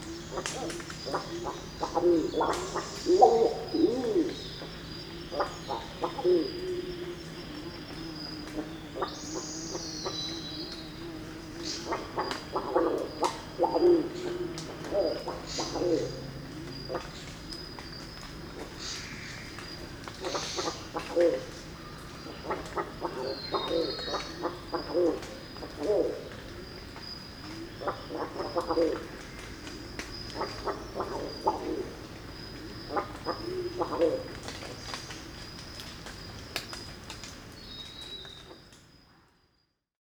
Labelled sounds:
Wompoo Fruit Dove (Ptilinopus magnificus)